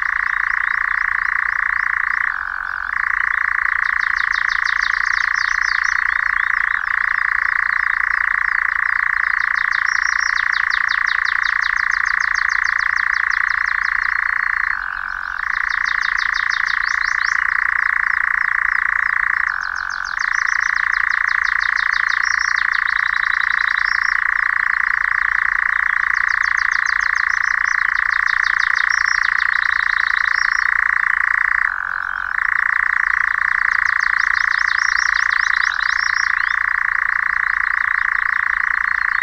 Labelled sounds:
European Nightjar (Caprimulgus europaeus)
- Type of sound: song